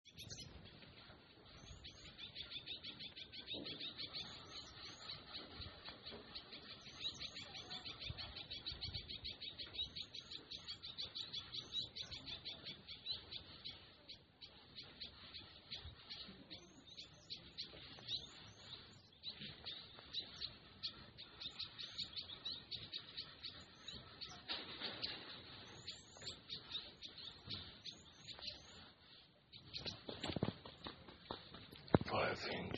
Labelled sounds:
Red-billed Firefinch (Lagonosticta senegala)
- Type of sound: begging call
- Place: Mandegee farm, oloitoktok, Kenya
- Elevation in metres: 1500
- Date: 2023-07-31 10:22